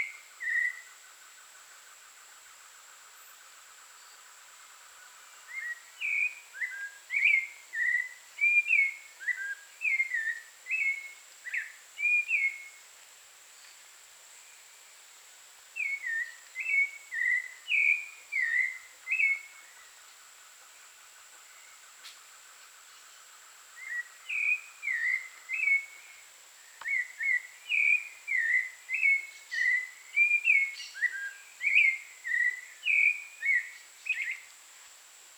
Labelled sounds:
Hauxwell's Thrush (Turdus hauxwelli)
- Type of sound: song